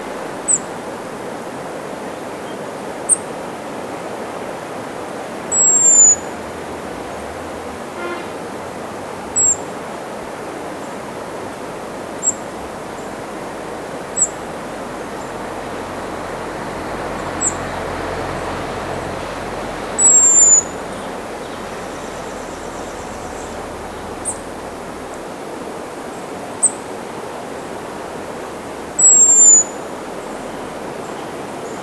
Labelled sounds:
Jamaican Spindalis (Spindalis nigricephala)
- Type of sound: call
- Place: Drapers, Portland, Jamaica
- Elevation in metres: 30
- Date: 2010-04-12 17:37